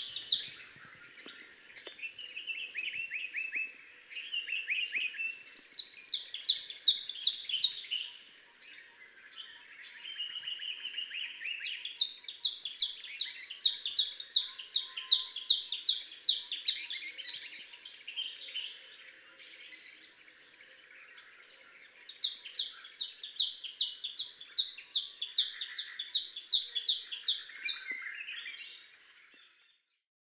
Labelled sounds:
Bamboo Warbler (Locustella alfredi)
- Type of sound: song